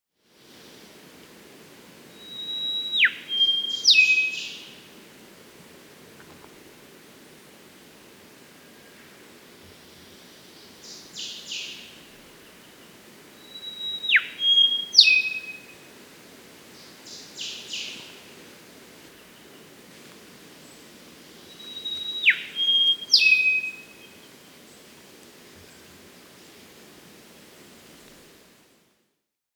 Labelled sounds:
Olive Whistler (Pachycephala olivacea)
- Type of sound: song
- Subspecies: macphersoniana
- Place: Werrikimbe National Park, Australia
- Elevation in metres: 1100
- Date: 2019-07-25 08:30